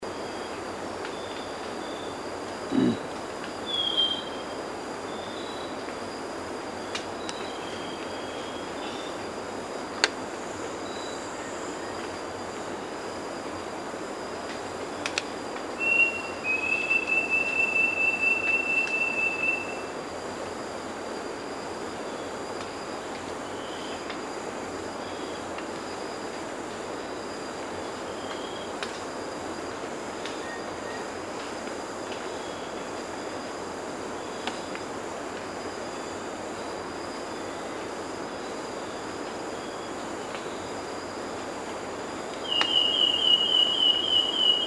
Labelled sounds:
Wing-banded Wren (Microcerculus bambla)
- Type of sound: song
- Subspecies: albigularis
- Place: Napo: km 11.6 Narupa-Loreto road, Ecuador
- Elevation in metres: 1350
- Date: 2005-03-26 10:10